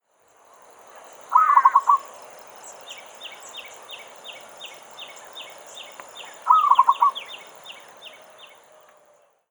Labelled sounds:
Zebra Dove (Geopelia striata)
- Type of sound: song
- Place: Thai Samakkhi Village, Amphoe Wang Nam Khiao, Chang Wat Nakhon Ratchasima, Thailand
- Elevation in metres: 440
- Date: 2020-08-09 06:35